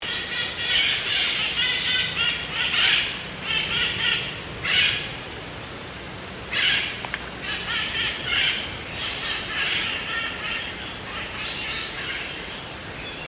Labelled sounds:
Red-masked Parakeet (Psittacara erythrogenys)
- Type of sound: call, flight call
- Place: Colibri Trail, Rio Ayampe Reserve, Manabí Province, Ecuador
- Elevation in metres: 30
- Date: 2022-01-15 09:30